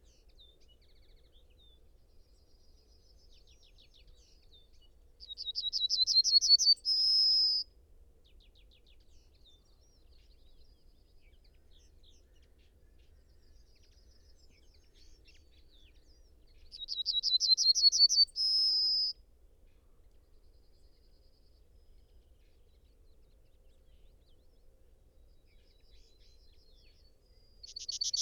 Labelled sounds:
Yellowhammer (Emberiza citrinella)
- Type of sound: song